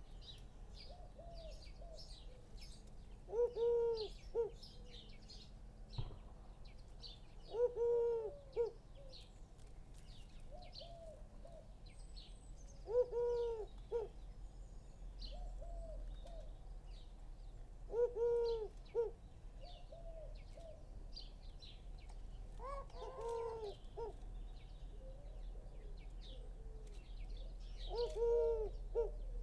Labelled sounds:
Eurasian Collared Dove (Streptopelia decaocto)